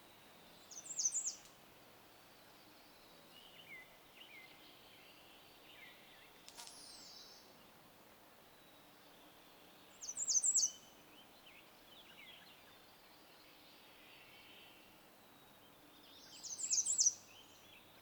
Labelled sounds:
American Redstart (Setophaga ruticilla)
- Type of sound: song
- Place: Domano Park, Canada
- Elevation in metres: 600
- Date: 2022-06-12 06:00